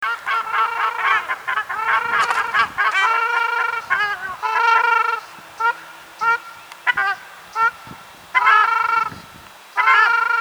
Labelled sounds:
Ruddy Shelduck (Tadorna ferruginea)
- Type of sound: alarm call
- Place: Barranco de la Torre, Fuerteventura, Spain
- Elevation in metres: 40
- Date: 2008-03-07 09:00
- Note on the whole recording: Edited from several recordings made the same morning